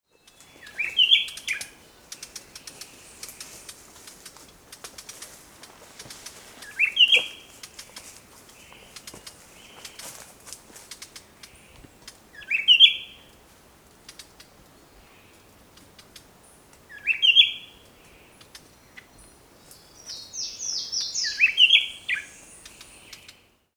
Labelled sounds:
Grey-breasted Wood Wren (Henicorhina leucophrys)
- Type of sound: alarm call, song
- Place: Cusuco National Park, Honduras
- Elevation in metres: 1593
- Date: 2015-06-27 07:45
- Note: Two individuals vocalising (1 singing one alarming)